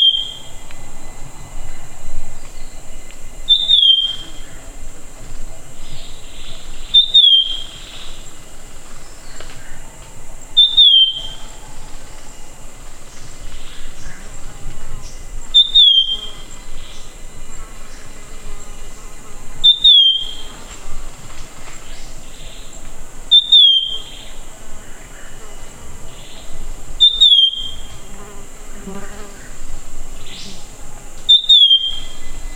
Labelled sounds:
Malayan Black-capped Babbler (Pellorneum nigrocapitatum)
- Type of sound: song